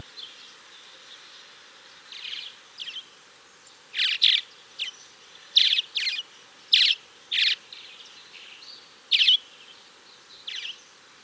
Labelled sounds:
Grey-breasted Martin (Progne chalybea)
- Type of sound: song
- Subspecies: macrorhamphus
- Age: adult
- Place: Praia do Guaraú, Peruíbe, São Paulo, Brazil
- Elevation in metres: 10
- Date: 2020-08-13 09:48
- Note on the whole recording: Recorded with cellphone and homemade parabolic. The noise of sea waves was removed